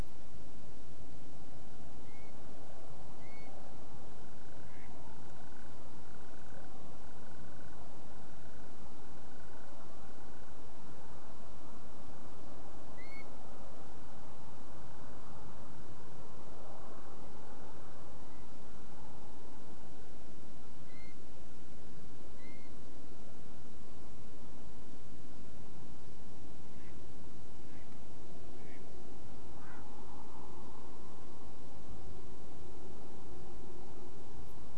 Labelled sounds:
Little Grebe (Tachybaptus ruficollis)
- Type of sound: call
- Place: Wellerlooi, Bergen, Hamert, Pikmeeuwenwater, Netherlands
- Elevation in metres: 30
- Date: 2022-03-25 04:33